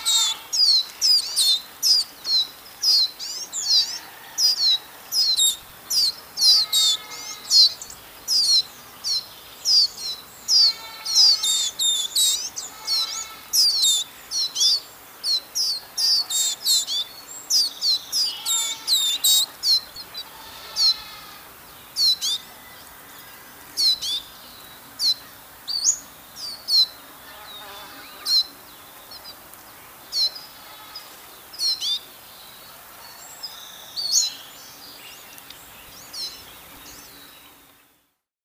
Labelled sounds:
Lesser Goldfinch (Spinus psaltria)
- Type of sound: begging call